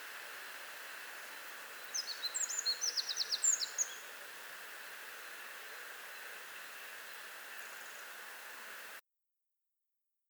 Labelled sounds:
Eurasian Wren (Troglodytes troglodytes)
- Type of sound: song
- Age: adult
- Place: Bielefeld, Sieben Hügel (near Bielefeld), Detmold, Nordrhein-Westfalen, Germany
- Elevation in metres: 140
- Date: 2020-09-22 06:41
- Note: Audiomoth v1.1.0 High pass filter 3k Hz